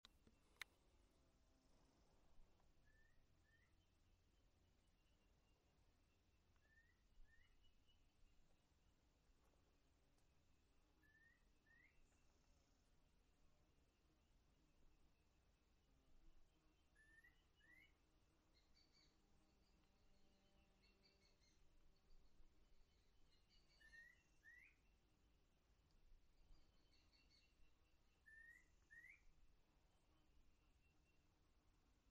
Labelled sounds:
Santa Marta Antpitta (Grallaria bangsi)
- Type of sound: song
- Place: above RNA El Dorado, Sierra de Santa Marta, Magdalena, Colombia
- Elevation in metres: 2600
- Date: 2016-04-05 08:00